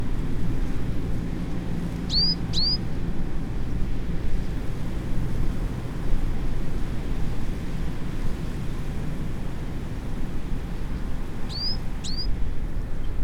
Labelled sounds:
Great Tit (Parus major)
- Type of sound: call
- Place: Ryedale District (near West Lutton), North Yorkshire, England, United Kingdom
- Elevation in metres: 100
- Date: 2016-01-25 08:09
- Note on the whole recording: Great tit calls ... not filtered ... parabolic ... background noise ... very windy